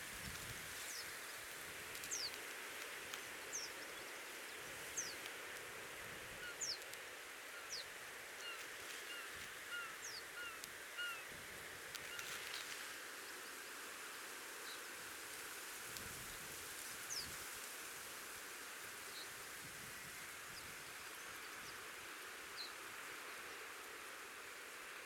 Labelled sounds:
Common Reed Bunting (Emberiza schoeniclus)
- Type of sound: call
- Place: Flamborough Head, East Yorkshire, UK, United Kingdom
- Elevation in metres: 40
- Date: 2020-10-16 07:55